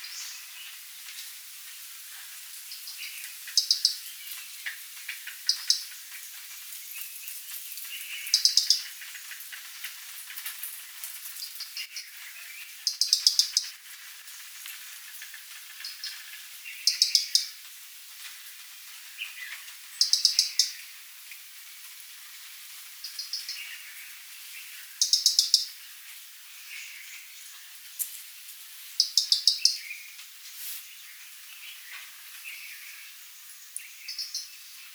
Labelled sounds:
Tickell's Blue Flycatcher (Cyornis tickelliae)
- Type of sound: call